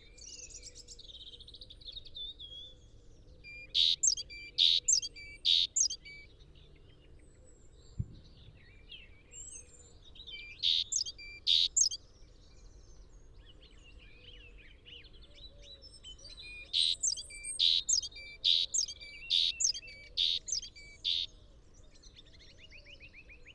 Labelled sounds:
Great Tit (Parus major)